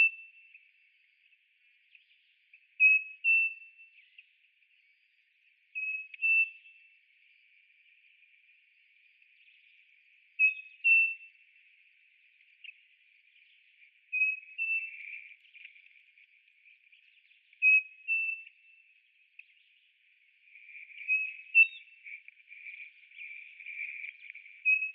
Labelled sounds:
Striped Cuckoo (Tapera naevia)
- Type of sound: song